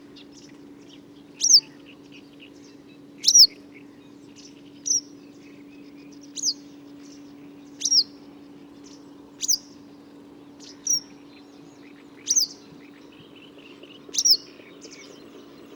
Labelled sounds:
Western Yellow Wagtail (Motacilla flava)
- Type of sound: call
- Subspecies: flava
- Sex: male
- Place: Liepājas ezers, Maiļrags, Latvia
- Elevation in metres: 0
- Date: 2006-06-23 08:09